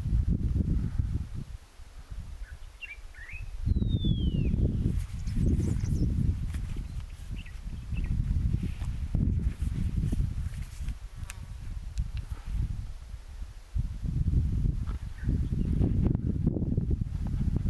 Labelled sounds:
Eastern Long-billed Lark (Certhilauda semitorquata)
- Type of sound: call